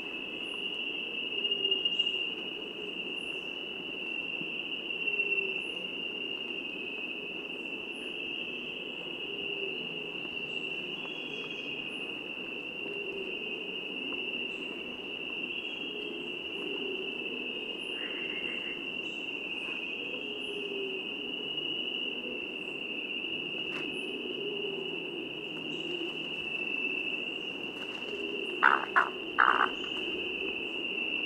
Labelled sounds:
White-throated Toucanet (Aulacorhynchus albivitta)
- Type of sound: call